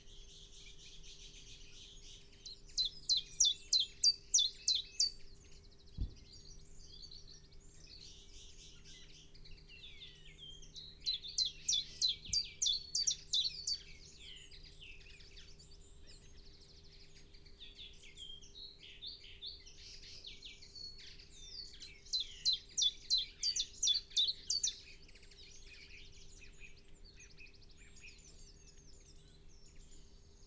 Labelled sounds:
Common Chiffchaff (Phylloscopus collybita)
- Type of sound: song